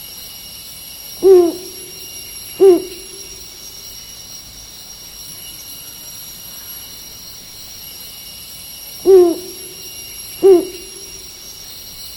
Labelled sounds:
Barred Eagle-Owl (Bubo sumatranus)
- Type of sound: song
- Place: Sandakan, Bahagian Sandakan, Sabah, Malaysia
- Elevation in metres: 30
- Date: 2015-09-20 12:30